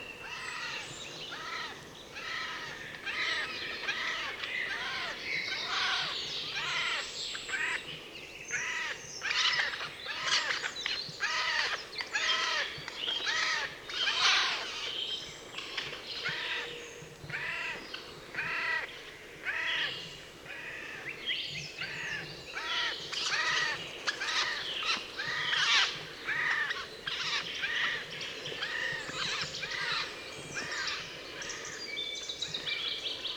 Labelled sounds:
Eurasian Jay (Garrulus glandarius)
- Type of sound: call, imitation, song
- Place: Grande-Rivière Château, Jura, Bourgogne-Franche-Comté, France
- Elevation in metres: 1100
- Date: 2021-04-05 07:00